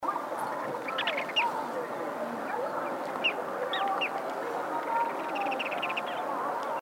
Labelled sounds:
Ruddy Turnstone (Arenaria interpres)
- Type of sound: call
- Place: Ventanilla Beach, Lima dept., Peru
- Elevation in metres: 1
- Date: 2011-08-13 11:55
- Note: Vocalizations in flight (flushed by me) and upon landing. Flooded parking lots at beach